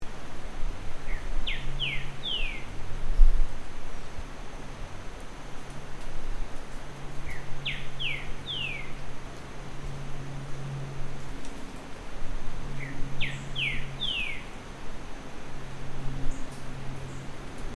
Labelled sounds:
Streaked Saltator (Saltator striatipectus)
- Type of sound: song
- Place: Santa Fé de Antioquia, Antioquia, Colombia
- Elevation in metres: 700
- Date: 2017-06-23 17:00
- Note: Probably same male as XC433563, but not sure. Recording distance wasat best 20 meters